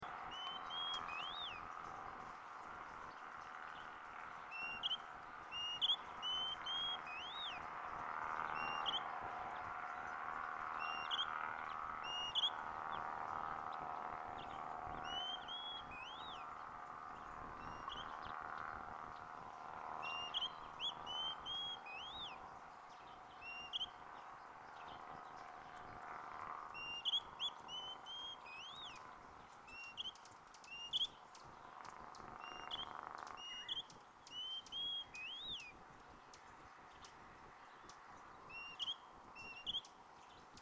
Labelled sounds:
Greater Pewee (Contopus pertinax)
- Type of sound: song
- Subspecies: pertinax
- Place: Nepantla de Sor Juana Inés de la Cruz, Tepetlixpa, State of Mexico, Mexico
- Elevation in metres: 2200
- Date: 2021-10-28 08:30